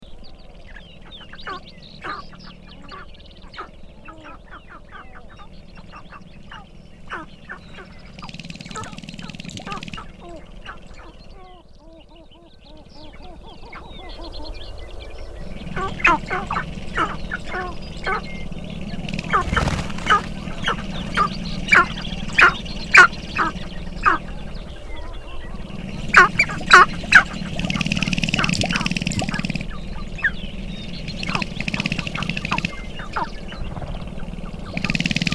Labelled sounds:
Sharp-tailed Grouse (Tympanuchus phasianellus)
- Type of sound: drumming, song
- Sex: male
- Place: Trapper Mine, Moffat Co., Colorado, United States
- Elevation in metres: 1900
- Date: 2015-04-24 05:57